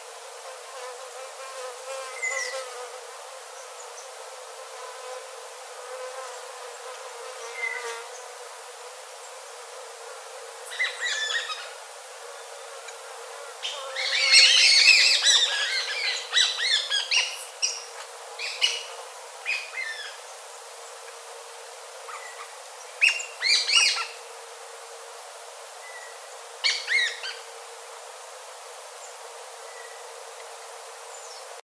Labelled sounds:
Scimitar-winged Piha (Lipaugus uropygialis)
- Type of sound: call